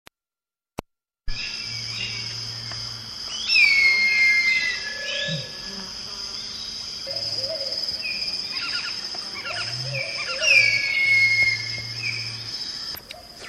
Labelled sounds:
Slate-colored Hawk (Buteogallus schistaceus)
- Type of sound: song
- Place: Cocha Cashu, Madre de Dios, Peru
- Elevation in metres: 250
- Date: 2003-09-09
- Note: calling near a nest near the fieldstation